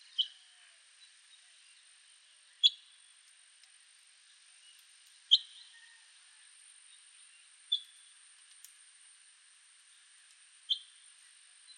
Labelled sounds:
Streak-backed Oriole (Icterus pustulatus)
- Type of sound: call